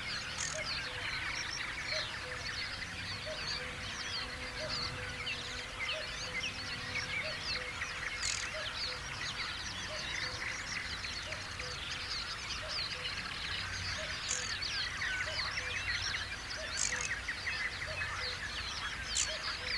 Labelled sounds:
Sedge Warbler (Acrocephalus schoenobaenus)
- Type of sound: alarm call